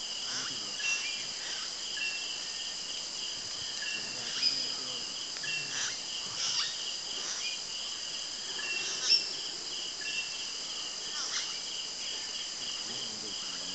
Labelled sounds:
Southern Hill Myna (Gracula indica)
- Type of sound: call